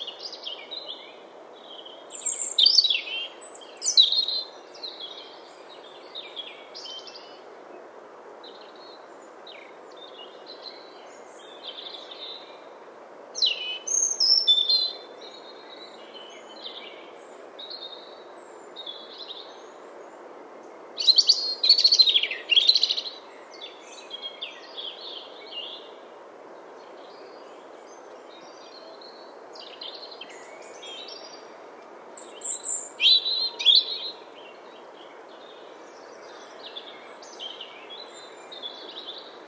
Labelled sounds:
European Robin (Erithacus rubecula)
- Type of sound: song